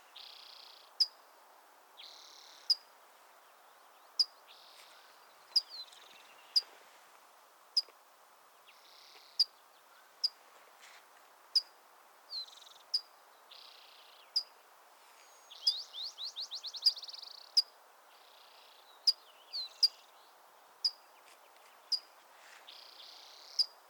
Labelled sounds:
California Towhee (Melozone crissalis)
- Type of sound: call